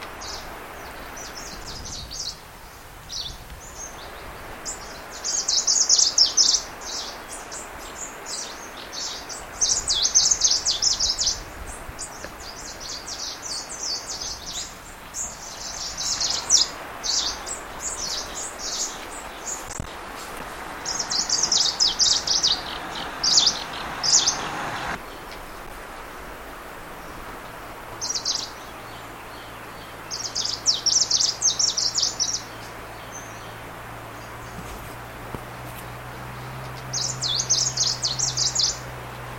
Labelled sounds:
Green Warbler (Phylloscopus nitidus)
- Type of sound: call, song
- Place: Horton Plains, Sri Lanka
- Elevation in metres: 2100
- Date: 2014-12-13 08:30